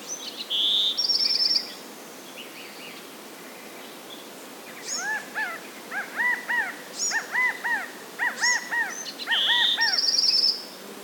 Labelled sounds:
Bewick's Wren (Thryomanes bewickii)